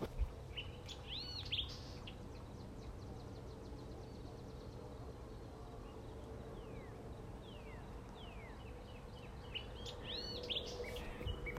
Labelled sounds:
White-eyed Vireo (Vireo griseus)
- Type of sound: song
- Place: Santa Ana NWR, Texas, United States
- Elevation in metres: 30
- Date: 2019-07-25 7:25